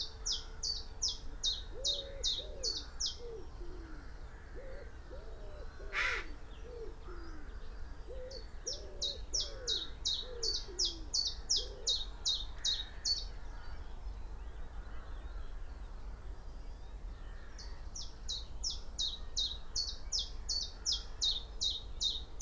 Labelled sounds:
Carrion Crow (Corvus corone)